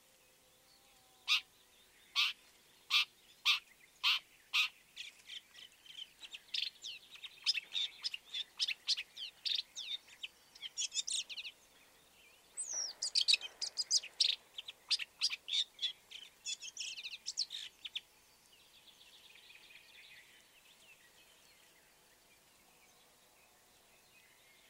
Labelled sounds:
Red-backed Shrike (Lanius collurio)